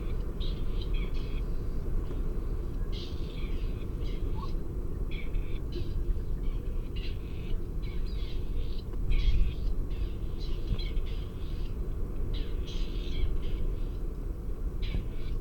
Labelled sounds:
Grey Partridge (Perdix perdix)
- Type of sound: call
- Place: Ryedale District (near Helperthorpe), North Yorkshire, England, United Kingdom
- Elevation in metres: 80
- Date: 2009-01-13
- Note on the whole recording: Grey partridge territorial calls ... not filtered ... parabolic ... recorded late afternoon ... background noise